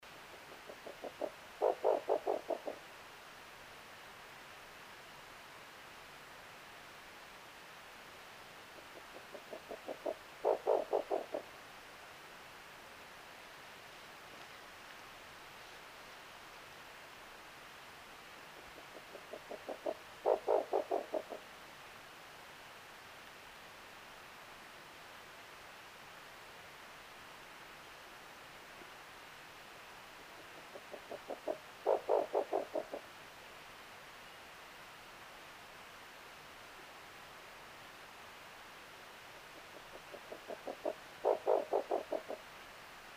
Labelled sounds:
Rusty-barred Owl (Strix hylophila)
- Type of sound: song
- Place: Parque Nacional do Itatiaia, Brazil
- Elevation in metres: 2287
- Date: 2009-09-25 20:30
- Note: Was attracted with choliba's song in playback, remaining quite excited